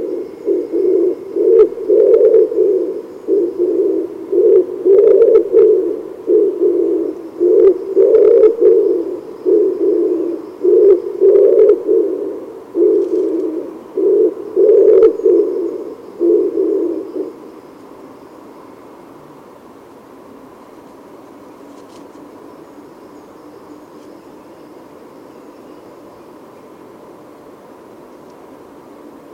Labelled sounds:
Common Wood Pigeon (Columba palumbus)
- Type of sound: song